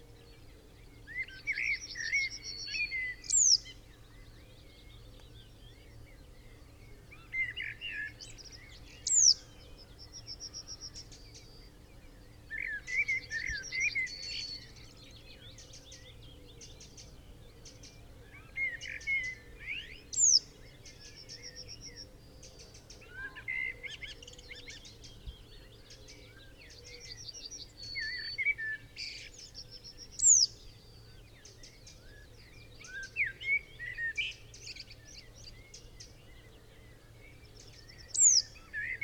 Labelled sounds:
Western Yellow Wagtail (Motacilla flava)